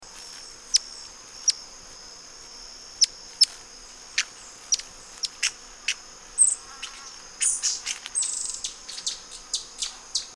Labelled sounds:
Golden-tailed Sapphire (Chrysuronia oenone)
- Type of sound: call
- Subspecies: oenone
- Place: Wildsumaco, 5km NW Guagua Sumaco, Napo, Ecuador
- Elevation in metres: 1300
- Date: 2011-01-25 11:10
- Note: calls from a bird at hummingbird feeders